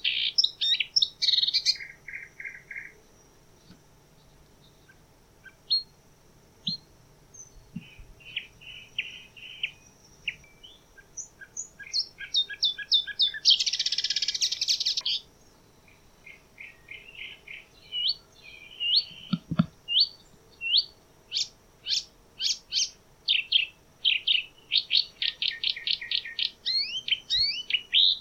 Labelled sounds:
Marsh Warbler (Acrocephalus palustris)
- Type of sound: song